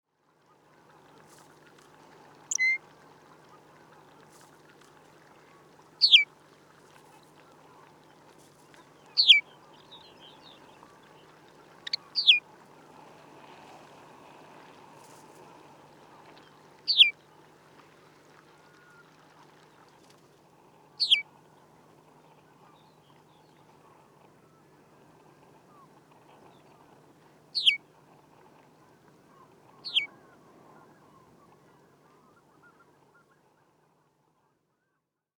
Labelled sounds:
Lapland Longspur (Calcarius lapponicus)
- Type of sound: call
- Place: Barrow, North Slope Borough, Alaska, United States
- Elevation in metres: 0
- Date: 2017-06-14 22:58